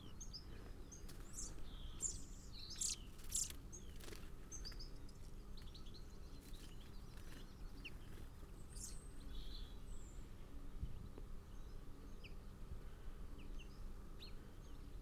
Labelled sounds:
Common Chaffinch (Fringilla coelebs)
- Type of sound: call
- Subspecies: coelebs
- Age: adult
- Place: Ryedale District, (near Weaverthorpe), North Yorkshire, England, United Kingdom
- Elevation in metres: 110
- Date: 2021-03-07 07:34
- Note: Chaffinch call ... dpa 4060s in parabolic to MixPre3 ... not edited ... background noise ... two birds